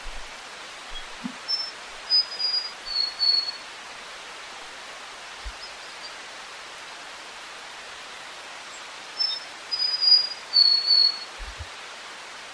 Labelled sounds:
Large-billed Leaf Warbler (Phylloscopus magnirostris)
- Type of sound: song
- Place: Wolong, Sichuan, China
- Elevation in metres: 2000
- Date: 2013-06-07 09:00